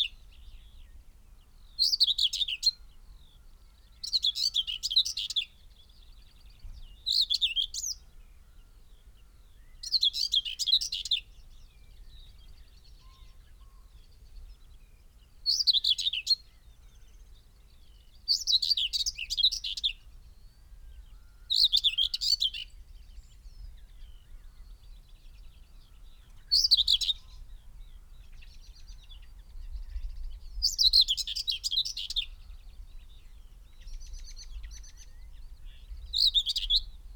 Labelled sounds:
Common Whitethroat (Curruca communis)
- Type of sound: song